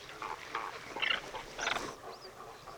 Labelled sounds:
Great Egret (Ardea alba)
- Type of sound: flight call
- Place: Durgun, Khovd, Mongolia
- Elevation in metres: 1200
- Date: 2022-09-03 09:00